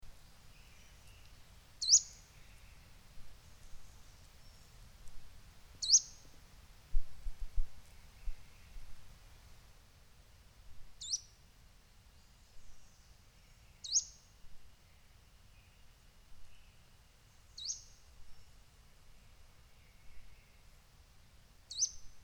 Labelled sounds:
Plain Xenops (Xenops minutus)
- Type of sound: call
- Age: adult
- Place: Tijuca National Park, Rio de Janeiro, RJ, Brazil
- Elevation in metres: 600
- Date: 2019-10-12 11:45